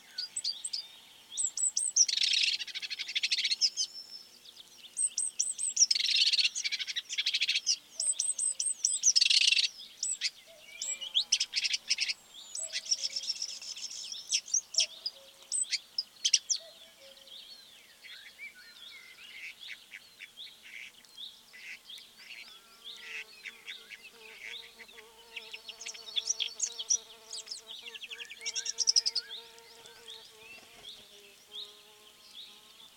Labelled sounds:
Red-backed Shrike (Lanius collurio)